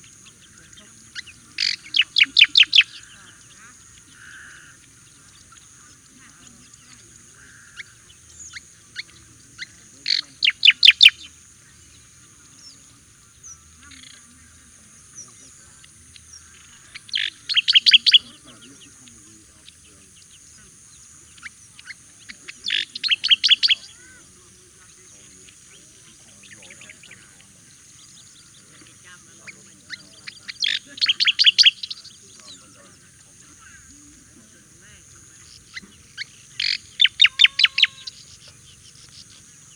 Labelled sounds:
Striated Grassbird (Megalurus palustris)
- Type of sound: song